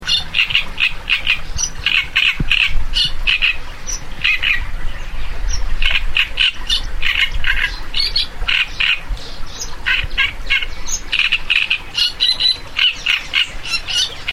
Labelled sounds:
Great Reed Warbler (Acrocephalus arundinaceus)
- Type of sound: Song
- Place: Nylsvley Nature Reserve, South Africa
- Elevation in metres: 1110
- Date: 2009-12-21 08:22